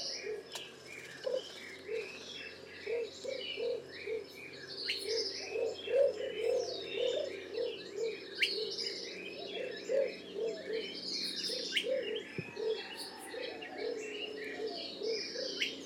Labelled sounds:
Russet-crowned Motmot (Momotus mexicanus)